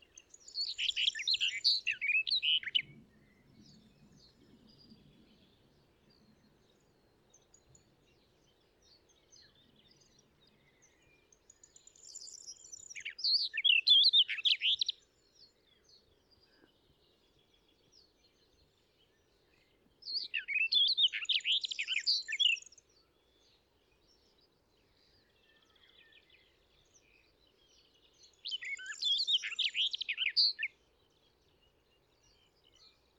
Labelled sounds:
Barred Warbler (Curruca nisoria)
- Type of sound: song